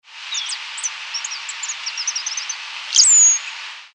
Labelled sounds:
Screaming Cowbird (Molothrus rufoaxillaris)
- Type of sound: song
- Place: Estancia La Candelaria, Buenos Aires, Argentina
- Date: 1979-10-13